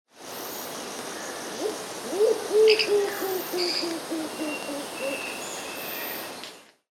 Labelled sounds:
Island Imperial Pigeon (Ducula pistrinaria)
- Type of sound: song
- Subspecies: pistrinaria
- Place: Near Tohei, Kunua District, Autonomous Region of Bougainville, Papua New Guinea
- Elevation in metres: 295
- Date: 2019-10-19 06:45